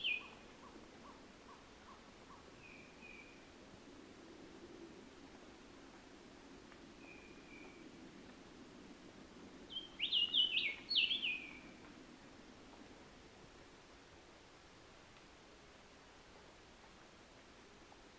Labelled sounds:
Rose-throated Tanager (Piranga roseogularis)
- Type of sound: song